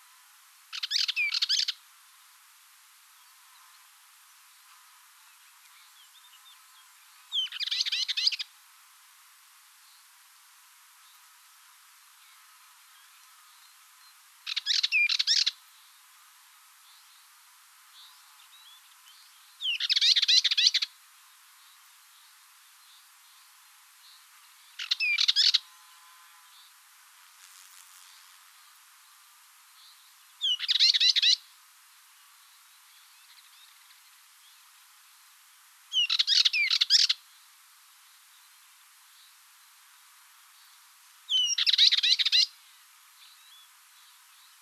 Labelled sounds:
Dartford Warbler (Curruca undata)
- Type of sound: song